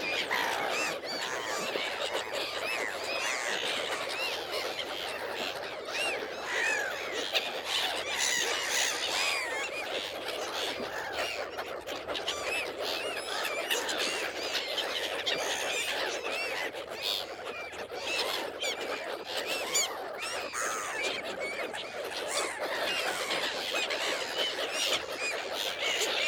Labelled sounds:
Black-headed Gull (Chroicocephalus ridibundus)
- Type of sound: call